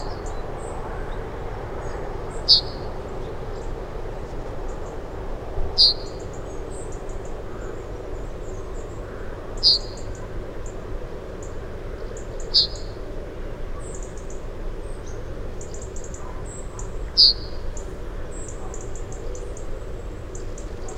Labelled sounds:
Yellowhammer (Emberiza citrinella)
- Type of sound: call
- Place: Ireland (near Mallow), Cork, County Cork, Ireland
- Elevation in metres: 60
- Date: 2021-07-18 13:00